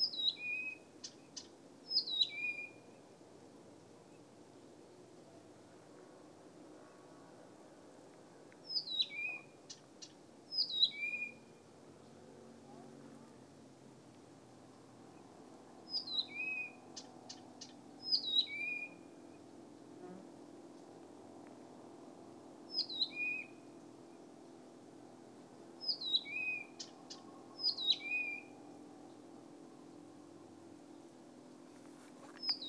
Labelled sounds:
Blyth's Reed Warbler (Acrocephalus dumetorum)
- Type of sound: song